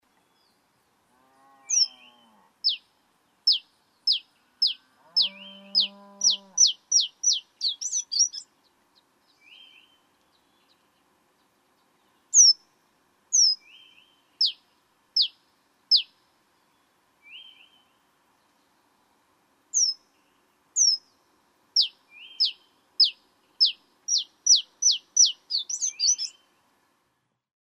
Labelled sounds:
Malachite Sunbird (Nectarinia famosa)
- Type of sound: song
- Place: Dullstroom area, Mpumalanga, South Africa
- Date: 2013-02-15 06:00